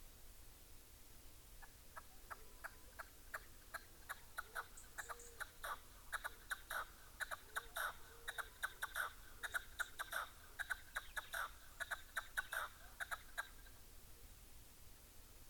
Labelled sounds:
Red-legged Partridge (Alectoris rufa)
- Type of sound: song
- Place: Thorncombe Street, Great Britain, Surrey, England, United Kingdom
- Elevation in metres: 110
- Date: 2019-08-21 05:26